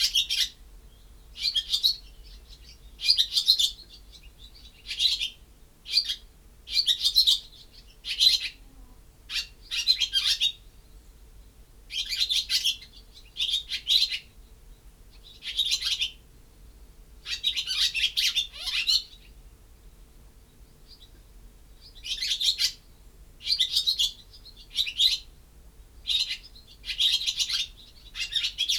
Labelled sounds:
Barn Swallow (Hirundo rustica)
- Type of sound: call